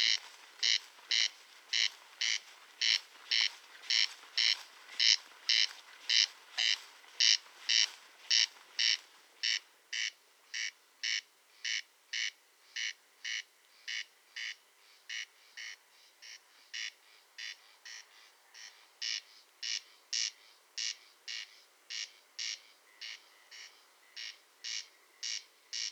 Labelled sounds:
Corn Crake (Crex crex)
- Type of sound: song